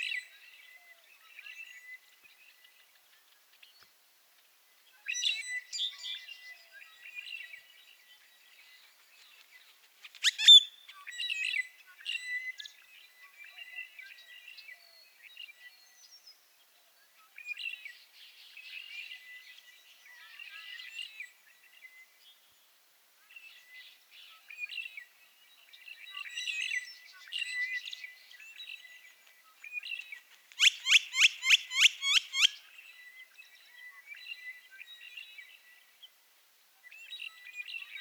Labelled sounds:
Great-tailed Grackle (Quiscalus mexicanus)
- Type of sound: song